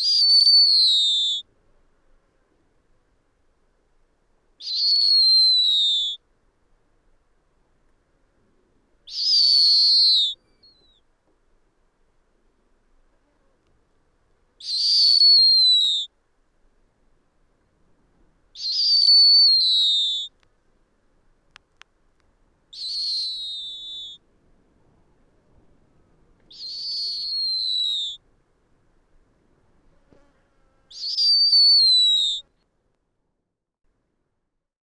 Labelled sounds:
Snowy Owl (Bubo scandiacus)
- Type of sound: begging call